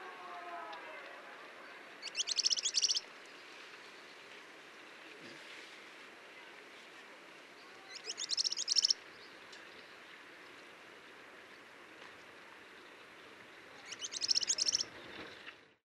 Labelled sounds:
Sharp-billed Canastero (Asthenes pyrrholeuca)
- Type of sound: call